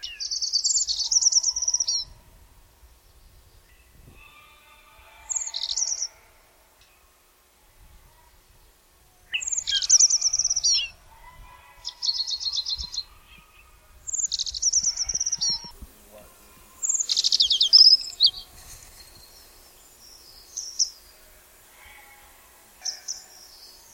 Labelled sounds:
Brown Accentor (Prunella fulvescens)
- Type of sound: song